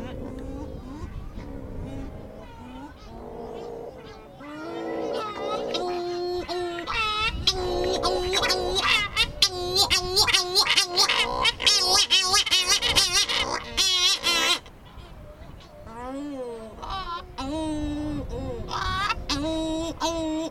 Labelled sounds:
Cory's Shearwater (Calonectris borealis)
- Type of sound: song